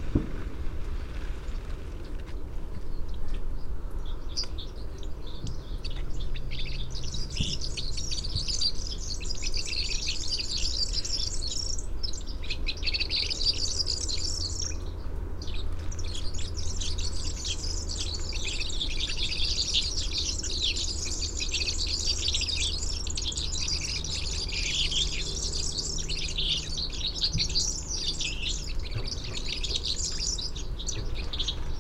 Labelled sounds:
Corn Bunting (Emberiza calandra)